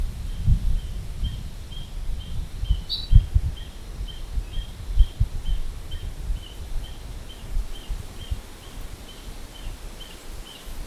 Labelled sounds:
Pacific Kingfisher (Todiramphus sacer)
- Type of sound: call
- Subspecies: tannensis
- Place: Nusemetu conservation area, Vanuatu
- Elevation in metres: 240
- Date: 2020-09-20 10:00